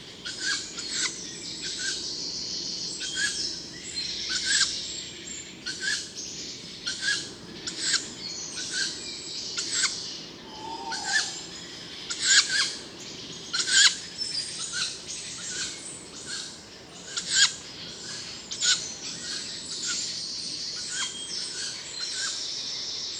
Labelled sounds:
Tawny Owl (Strix aluco)
- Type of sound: begging call